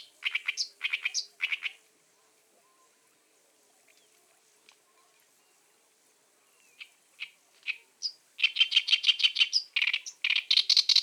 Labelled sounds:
Oriental Reed Warbler (Acrocephalus orientalis)
- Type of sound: song